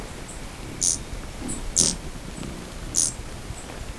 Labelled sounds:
Amethyst-throated Sunangel (Heliangelus amethysticollis)
- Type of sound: flight call
- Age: adult
- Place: Cresta San Lorenzo, Amazonas, Peru
- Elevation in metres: 3100
- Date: 2022-11-17 07:30